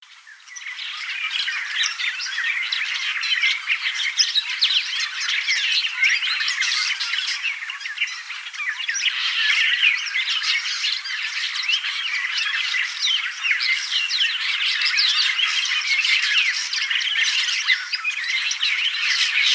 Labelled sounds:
Black-bellied Starling (Notopholia corusca)
- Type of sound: call
- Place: Port Alfred, Western District, Eastern Cape, South Africa
- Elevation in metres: 0
- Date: 2017-05-15 09:29